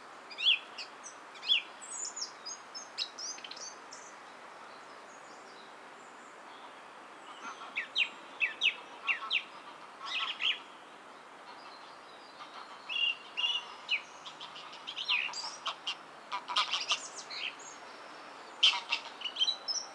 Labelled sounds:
Song Thrush (Turdus philomelos)
- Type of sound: song